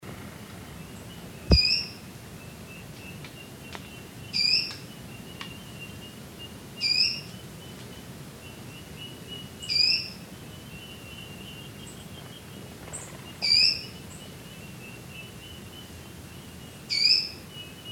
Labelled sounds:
Santa Marta Antpitta (Grallaria bangsi)
- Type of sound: call
- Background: Amazona mercenaria (calls), Scytalopus latebricola (calls)
- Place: Magdalena: San Lorenzo ridge, Sierra Nevada de Santa Marta, Colombia
- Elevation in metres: 2550
- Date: 2007-02-03 07:25
- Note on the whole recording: Humid forest. Krabbe (2008) cut 6. Tape reference: A 115-135